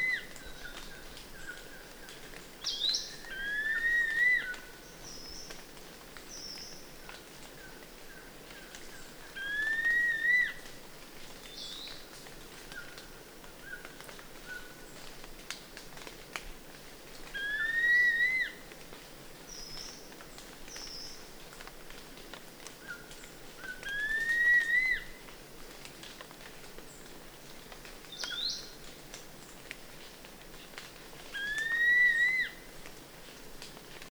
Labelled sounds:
Rufous-tailed Flatbill (Ramphotrigon ruficauda)
- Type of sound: song